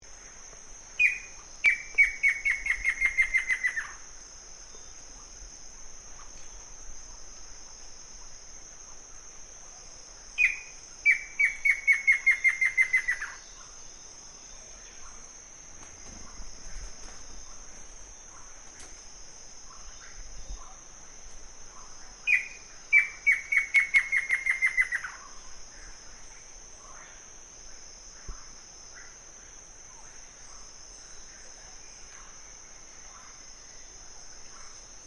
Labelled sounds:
White-lined Antbird (Myrmoborus lophotes)
- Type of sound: song
- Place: Manu Learning Center, Madre de Dios, Peru
- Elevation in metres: 500
- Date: 2011-05-29 08:15
- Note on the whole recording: from the orchid garden, adjacent to the lodge grounds